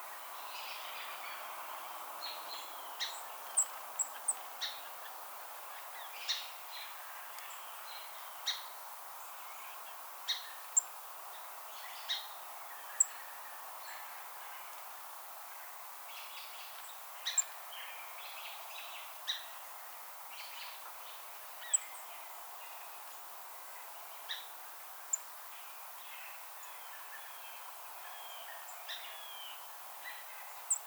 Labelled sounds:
Golden-crowned Kinglet (Regulus satrapa)
- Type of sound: call
- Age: adult
- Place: George Washington NF, Indian Grave Ridge, Area, Page County, Virginia, United States
- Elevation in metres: 260
- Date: 2024-01-24 13:30